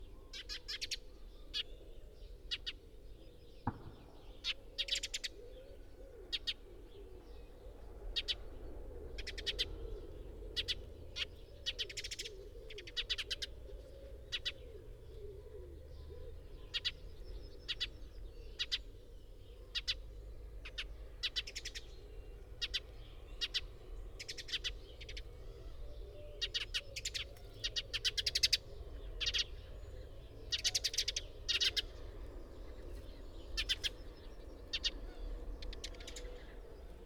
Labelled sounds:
Eurasian Tree Sparrow (Passer montanus)
- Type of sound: call
- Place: Ryedale District (near Helperthorpe), North Yorkshire, England, United Kingdom
- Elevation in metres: 80
- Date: 2017-03-24 04:53